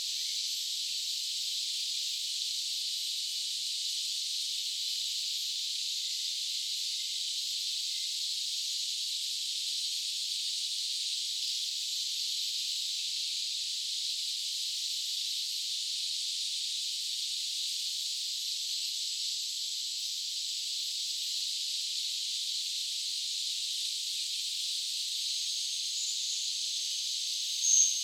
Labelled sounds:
Blue-eared Kingfisher (Alcedo meninting)